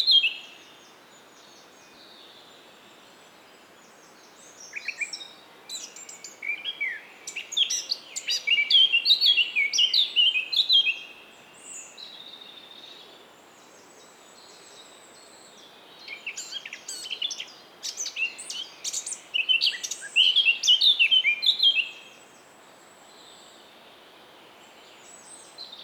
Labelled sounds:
Eurasian Blackcap (Sylvia atricapilla)
- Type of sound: song